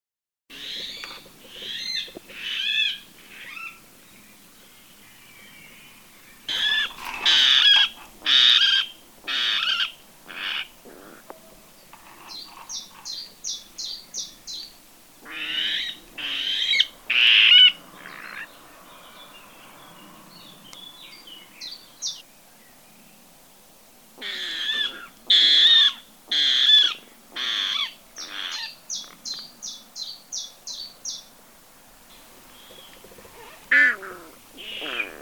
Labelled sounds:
Water Rail (Rallus aquaticus)
- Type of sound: call
- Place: Marcilly-sur-Tille, Côte-d'Or, Bourgogne Franche-Comté, France
- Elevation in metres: 260
- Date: 2005-04-03 08:00